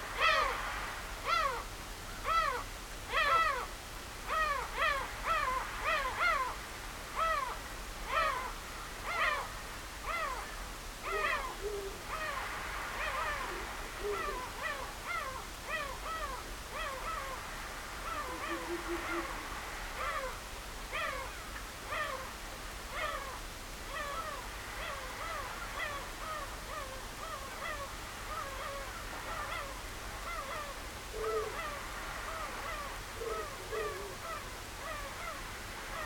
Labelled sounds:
Black-tailed Gull (Larus crassirostris)